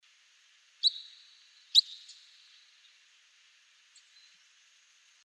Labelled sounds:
Melodious Blackbird (Dives dives)